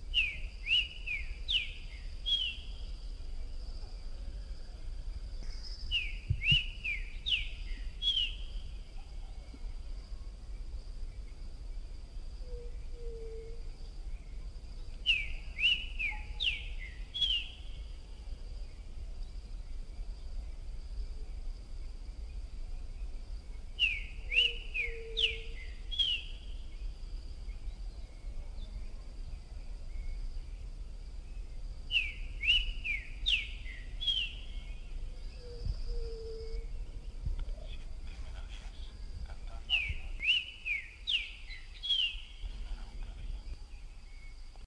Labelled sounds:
Green-winged Saltator (Saltator similis)
- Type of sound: song